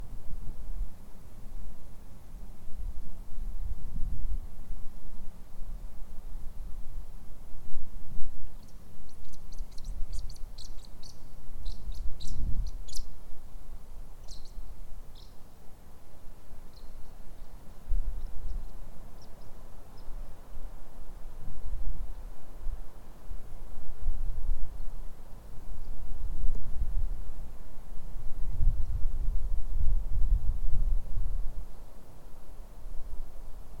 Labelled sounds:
Eurasian Woodcock (Scolopax rusticola)
- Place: Great Britain (near Guthrie), Angus Council, Scotland, United Kingdom
- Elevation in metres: 110
- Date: 2020-07-19 04:00